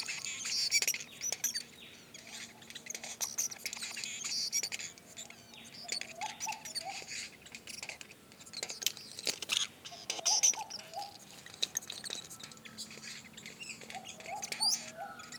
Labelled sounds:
Regent Bowerbird (Sericulus chrysocephalus)